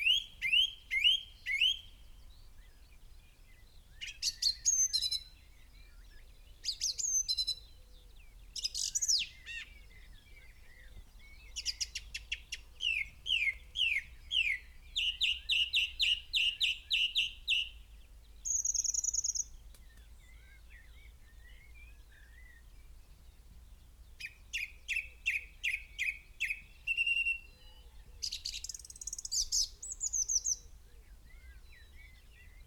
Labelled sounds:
Song Thrush (Turdus philomelos)
- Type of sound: song